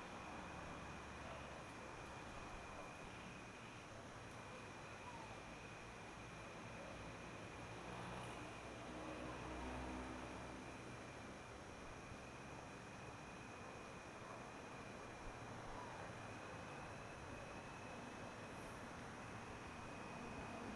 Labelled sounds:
Collared Scops Owl (Otus lettia)